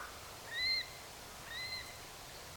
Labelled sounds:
Little Grebe (Tachybaptus ruficollis)
- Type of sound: nocturnal flight call
- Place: Arrondissement de Poitiers (near Liniers), Vienne, Nouvelle-Aquitaine, France
- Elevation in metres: 130
- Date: 2022-04-30 03:30